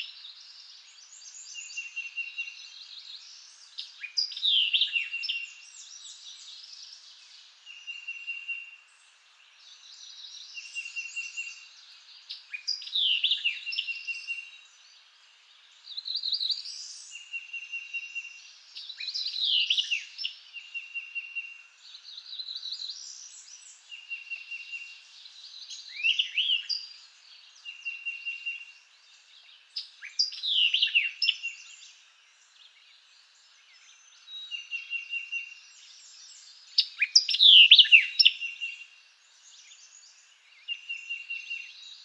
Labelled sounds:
White-eyed Vireo (Vireo griseus)
- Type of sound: dawn song